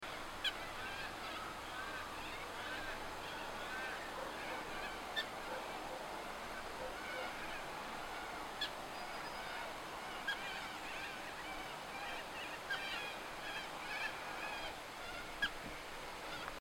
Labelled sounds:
Australian Crake (Porzana fluminea)
- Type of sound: call
- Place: Maffra, Victoria, Australia
- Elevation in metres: 20
- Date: 2016-06-07 08:30
- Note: I heard several calls like this from birds concealed in different parts of this wetland. None of the birds showed themselves and i thought they sounded like Lewin's Rail. I did use playback of a Lewin's Rail call nearby, but not when I heard this bird. Originally posted as a mystery call until identified on XC as Australian Crake